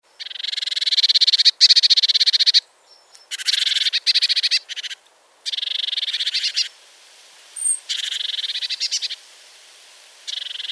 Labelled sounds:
Eurasian Blue Tit (Cyanistes caeruleus)
- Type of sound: alarm call
- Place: EC Siekierki Vistula River Warsaw, Poland
- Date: 2010-02-03 17:00
- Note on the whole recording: Alarm call on human, beginning from Blue tit - thirst sound, second Great Tit, afterwards mixing of booth